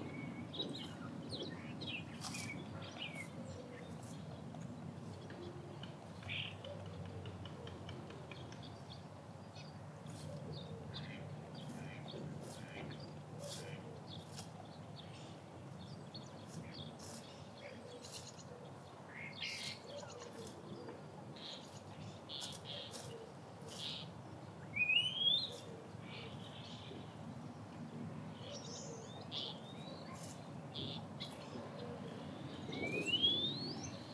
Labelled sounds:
Common Starling (Sturnus vulgaris)